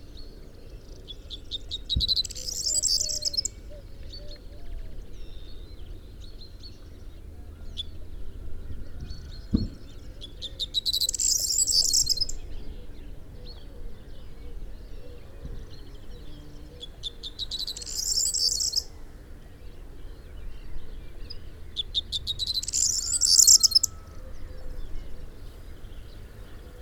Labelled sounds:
Corn Bunting (Emberiza calandra)
- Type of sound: song